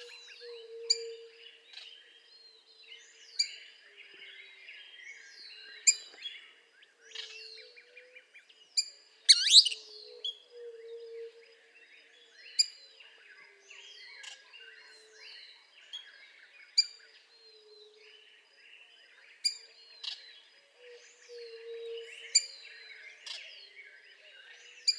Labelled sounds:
Thick-billed Kingbird (Tyrannus crassirostris)
- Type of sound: call